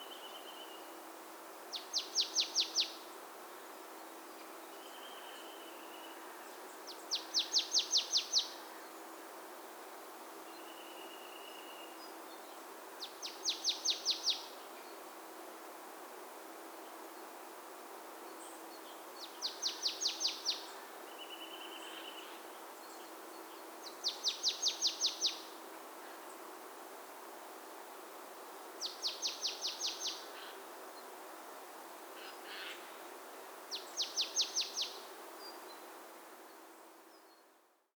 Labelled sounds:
Marsh Tit (Poecile palustris)
- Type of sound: song